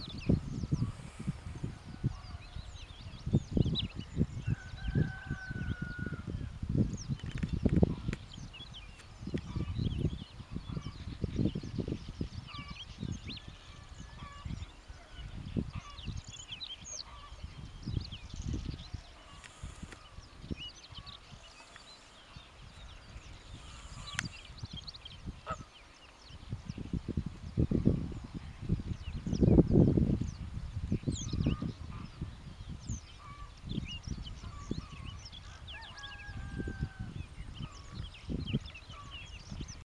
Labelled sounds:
Wood Sandpiper (Tringa glareola)
- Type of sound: song